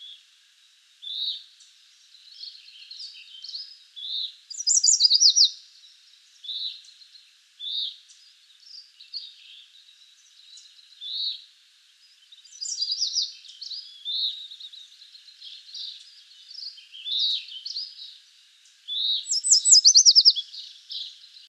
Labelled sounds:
American Yellow Warbler (Setophaga aestiva)
- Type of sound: song